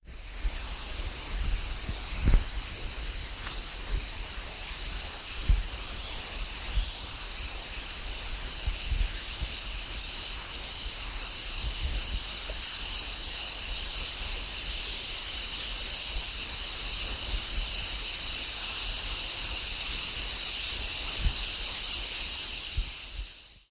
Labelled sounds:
Slaty-backed Forktail (Enicurus schistaceus)
- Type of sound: call
- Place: Bukit Fraser, border of Pahang and Selangor, Malaysia
- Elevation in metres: 1200
- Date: 2013-07-24 13:30